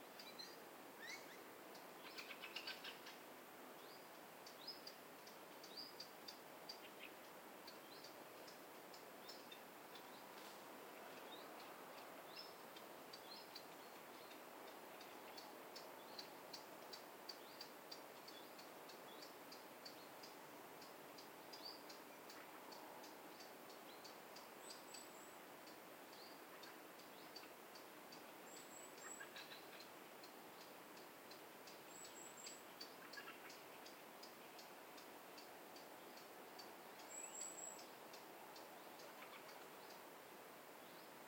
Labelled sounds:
Fieldfare (Turdus pilaris)